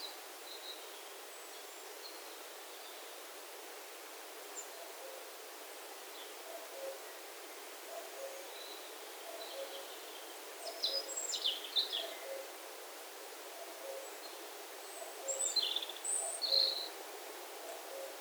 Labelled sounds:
European Robin (Erithacus rubecula)
- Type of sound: song